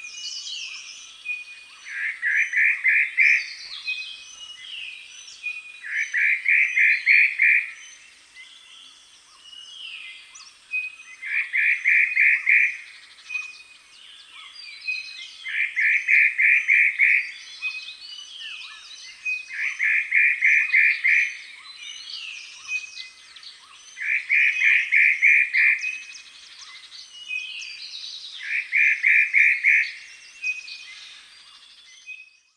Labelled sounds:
Spot-breasted Parrotbill (Paradoxornis guttaticollis)
- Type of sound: song